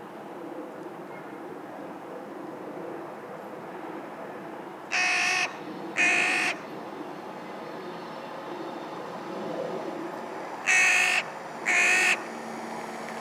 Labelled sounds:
Carrion Crow (Corvus corone)
- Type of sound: call